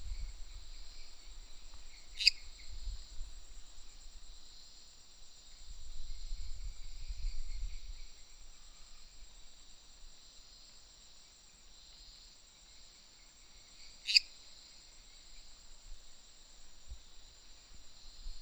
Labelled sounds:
Lesser Treefrog (Dendropsophus minutus)
- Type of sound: advertisement call
- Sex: male
- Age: adult
- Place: Canaã dos Carajás, State of Pará, Brazil
- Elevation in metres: 700
- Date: 2024-02-22 19:55